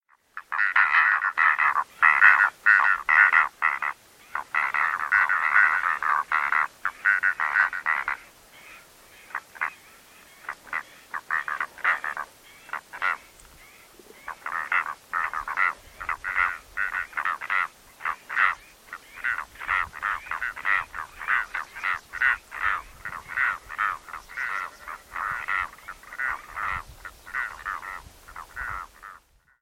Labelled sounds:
Blue Korhaan (Eupodotis caerulescens)
- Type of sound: duet, flight call
- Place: Karoo Gariep Nature Reserve, Hanover, Northern Cape, South Africa
- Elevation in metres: 1300
- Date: 2016-10-17 06:44
- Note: Birds flushed and flying off